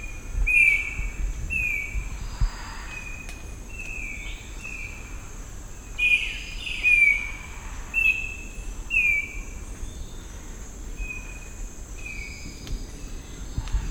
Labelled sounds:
Chestnut-backed Antbird (Poliocrania exsul)
- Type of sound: song